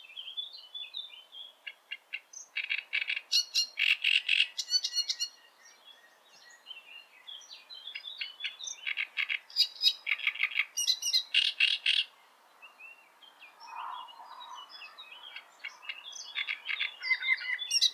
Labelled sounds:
Great Reed Warbler (Acrocephalus arundinaceus)
- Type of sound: song